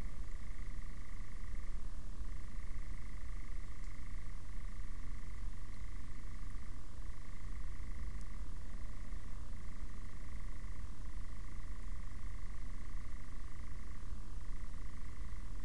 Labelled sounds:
European Nightjar (Caprimulgus europaeus)
- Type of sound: song